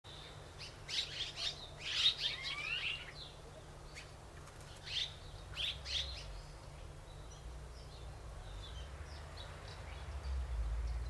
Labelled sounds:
Red-rumped Swallow (Cecropis daurica)
- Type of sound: call, flight call, song
- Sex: female, male
- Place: Santa María de Trassierra, Córdoba, Andalucía, Spain
- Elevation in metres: 400
- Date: 2017-08-20